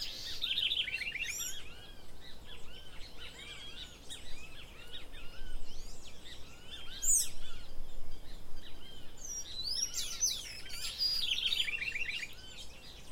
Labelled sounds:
House Wren (Troglodytes aedon)
- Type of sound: song